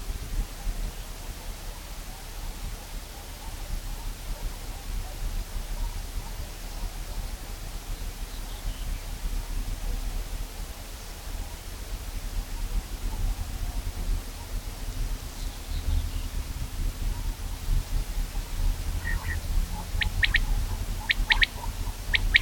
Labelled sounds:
Common Quail (Coturnix coturnix)